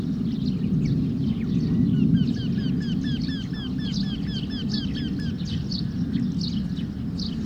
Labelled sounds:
Eurasian Wryneck (Jynx torquilla)
- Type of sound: call
- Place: Ulaanbaatar, Xan-Uul, Ulaanbaatar, Mongolia
- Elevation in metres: 1200
- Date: 2023-05-21 09:02